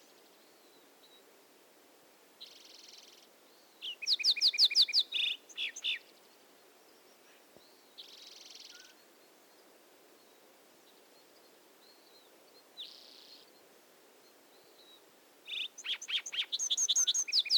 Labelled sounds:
Lark Sparrow (Chondestes grammacus)
- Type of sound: song